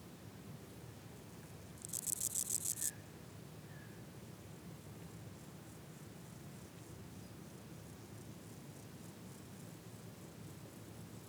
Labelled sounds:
Meadow Grasshopper (Pseudochorthippus parallelus)
- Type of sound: calling song